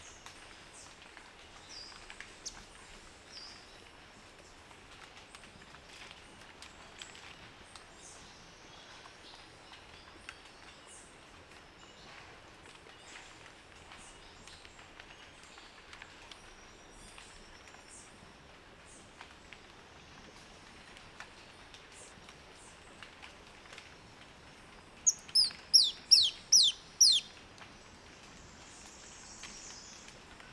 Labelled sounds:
Tawny-breasted Myiobius (Myiobius villosus)
- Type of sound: song